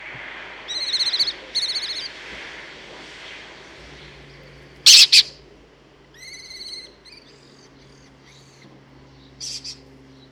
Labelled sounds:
Lesser Kestrel (Falco naumanni)
- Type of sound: call
- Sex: male
- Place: Saint-Pons-de-Mauchiens, Hérault, Occitanie, France
- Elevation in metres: 90
- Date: 2017-07-02 09:00